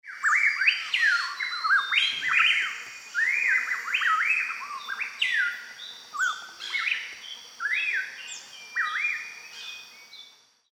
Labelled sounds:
Northern Variable Pitohui (Pitohui kirhocephalus)
- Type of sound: song
- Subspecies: senex
- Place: Usage headwaters, West Sepik Province, Papua New Guinea
- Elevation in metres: 975
- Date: 2009-12-10 08:30